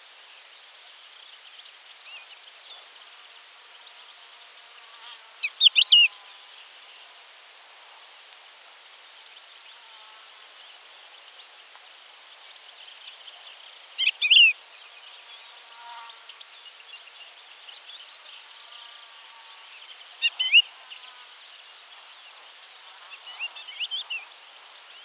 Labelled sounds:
Thekla's Lark (Galerida theklae)